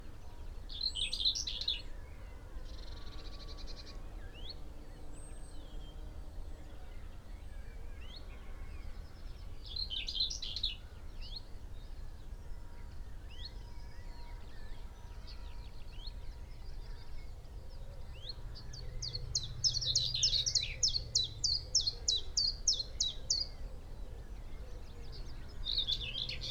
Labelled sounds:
Common Chiffchaff (Phylloscopus collybita)
- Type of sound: call, song
- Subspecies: collybita
- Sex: male
- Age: adult
- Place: Ryedale District (near Helperthorpe), North Yorkshire, England, United Kingdom
- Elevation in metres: 80
- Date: 2022-05-26 06:00
- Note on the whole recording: Chiffchaff song ... call ... xlr SASS on tripod to Zoom H5 ... unattended time edited extended recording ... background noise ... both birds present near nest site ... mainly the male ... the female more distant and fainter ... the male often visiting a song post some 200m away ... ish